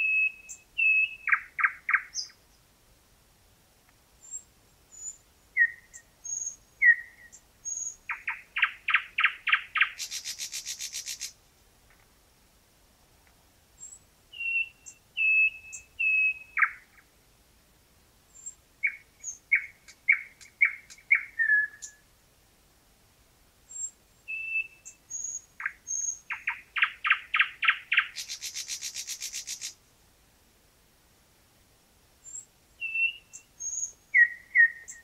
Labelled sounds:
Thrush Nightingale (Luscinia luscinia)
- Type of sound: song